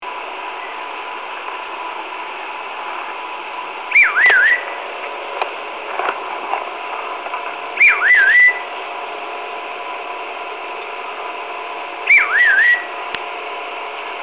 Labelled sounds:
Assam Laughingthrush (Trochalopteron chrysopterum)
- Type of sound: call
- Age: adult
- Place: Lay Shi, Hkamti, Sagaing Region, Myanmar
- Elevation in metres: 1400
- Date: 2012-03-13 10:00